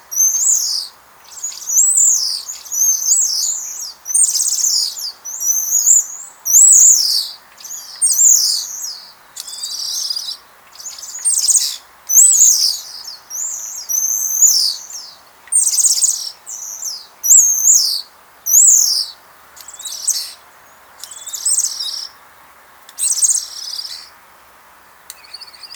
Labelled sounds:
Common Starling (Sturnus vulgaris)
- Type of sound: call, song
- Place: Villepreux, Yvelines, Île-de-France, France
- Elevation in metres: 80
- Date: 2020-03-18 06:30